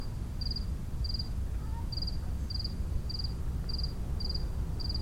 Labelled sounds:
Spotted Flycatcher (Muscicapa striata)
- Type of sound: nocturnal flight call
- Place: Fléron, Liège, Wallonie, Belgium
- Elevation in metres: 200
- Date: 2022-05-11 01:14